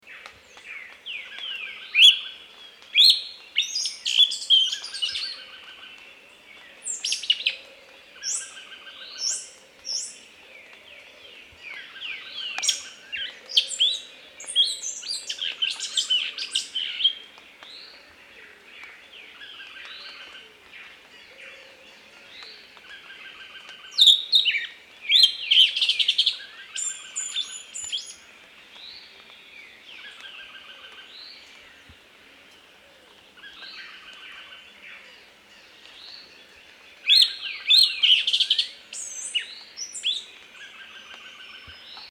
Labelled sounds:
Yellow-legged Thrush (Turdus flavipes)
- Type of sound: song
- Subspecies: flavipes
- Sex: male
- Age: adult
- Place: Parque Natural Augusto Rushi, São José dos Campos, SP, Brazil
- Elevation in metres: 750
- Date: 2021-09-03 07:00